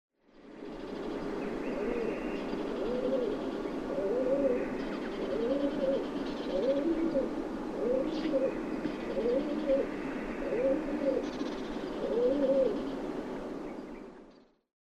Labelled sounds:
Rock Dove (Columba livia)
- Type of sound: song
- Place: Birkat Al Mouz, Ad Dakhiliyah ‍Governorate, Oman
- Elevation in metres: 700
- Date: 2023-01-31 06:00